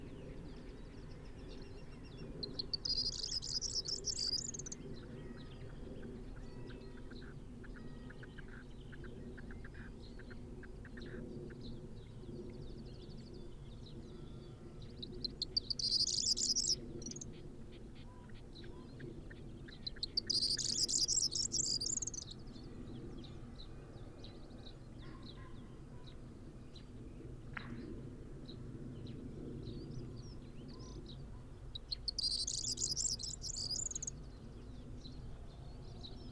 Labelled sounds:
Corn Bunting (Emberiza calandra)
- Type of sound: song
- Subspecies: calandra
- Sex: male
- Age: adult
- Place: Ryedale District (near West Lutton), North Yorkshire, England, United Kingdom
- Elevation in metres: 100
- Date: 2022-03-23 06:52
- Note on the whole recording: Corn bunting ... song ... not edited ... background noise